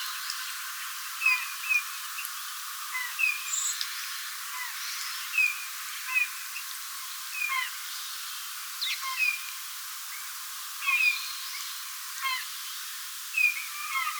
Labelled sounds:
Eurasian Bullfinch (Pyrrhula pyrrhula)
- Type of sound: call